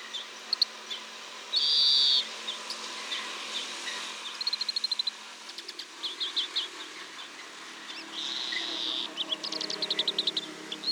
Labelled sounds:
Grey-capped Greenfinch (Chloris sinica)
- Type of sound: song